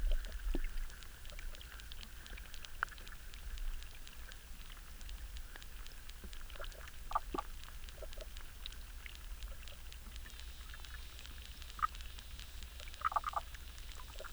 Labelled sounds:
Common Spadefoot (Pelobates fuscus)
- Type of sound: advertisement call